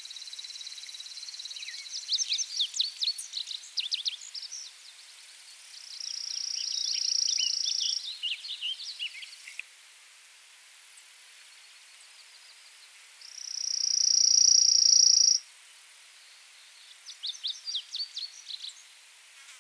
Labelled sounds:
Chipping Sparrow (Spizella passerina)